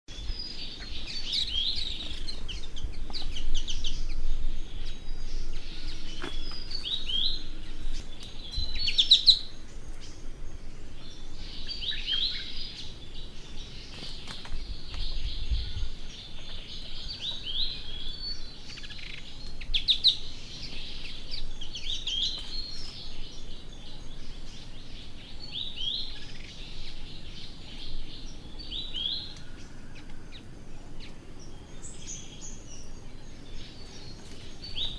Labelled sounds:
Scaly-crowned Babbler (Malacopteron cinereum)
- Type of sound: call, song
- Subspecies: indochinense
- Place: Seima Biodiversity Conservation Area - ONP Trail, Cambodia
- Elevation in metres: 150
- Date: 2012-03-19 10:20